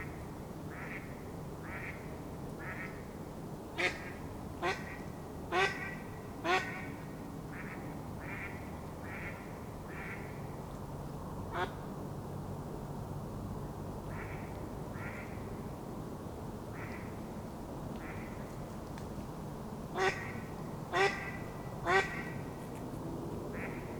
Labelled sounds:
Mallard (Anas platyrhynchos)
- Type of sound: call